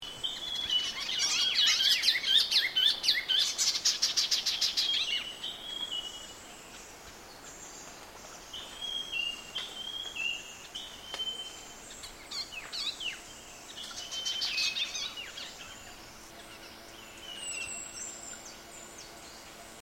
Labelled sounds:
Brown Tit-Babbler (Macronus striaticeps)
- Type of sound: song
- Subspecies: mindanensis
- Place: Mindanao; Zamboanga, Pasonanca Watershed Reserve, Sitio Canucutan, intake, Philippines
- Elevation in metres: 60
- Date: 2009-12-08
- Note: Previously published on AVoCet as AV10939. Certainty: 100%. ID determined by: not specifically indicated; recordist normally sees birds recorded and indicates if any question. GPS: estimate from Google Earth